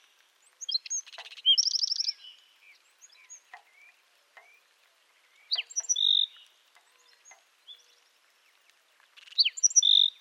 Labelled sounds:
Black-throated Sparrow (Amphispiza bilineata)
- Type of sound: song